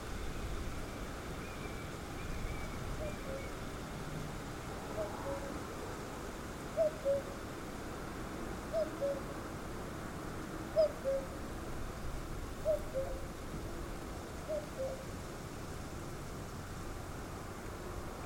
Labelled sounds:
Common Cuckoo (Cuculus canorus)
- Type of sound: nocturnal flight call
- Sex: male
- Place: Mouroux, Seine-et-Marne, Île-de-France, France
- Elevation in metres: 140
- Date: 2021-05-17 04:30